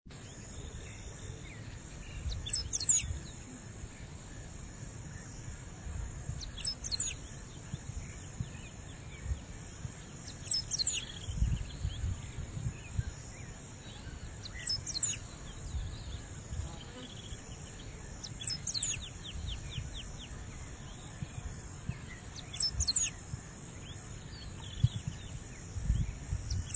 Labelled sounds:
Pampa Finch (Embernagra platensis)
- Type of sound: song
- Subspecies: platensis
- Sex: male
- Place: Isla Apipé Grande, Corrientes, Argentina, -27.29, -56.56
- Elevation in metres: 60
- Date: 1999-10-13 18:30
- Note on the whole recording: Songs of a territorial male in grasslands near a marsh